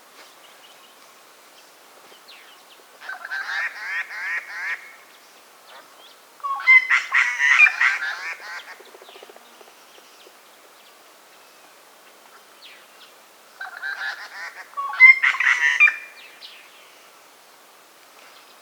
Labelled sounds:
Grey Treepie (Dendrocitta formosae)
- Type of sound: call